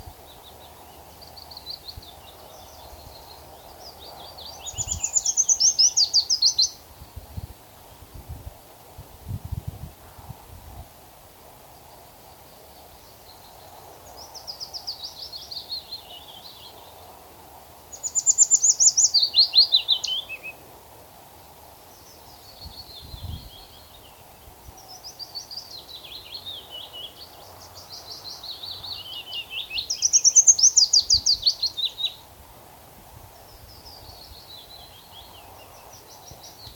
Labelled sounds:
Willow Warbler (Phylloscopus trochilus)
- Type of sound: song
- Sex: male
- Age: adult
- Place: Arrondissement Antwerpen (near Kapellen), Antwerp, Flanders, Belgium
- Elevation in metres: 20
- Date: 2019-04-19